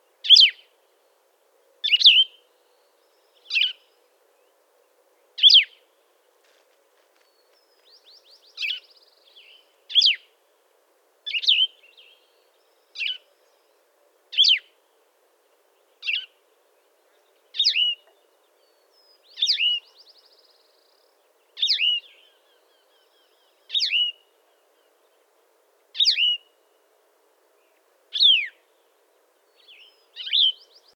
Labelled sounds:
Plumbeous Vireo (Vireo plumbeus)
- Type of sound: song